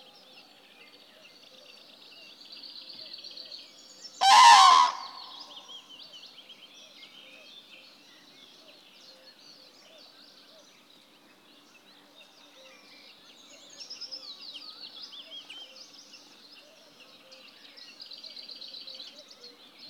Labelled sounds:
Common Crane (Grus grus)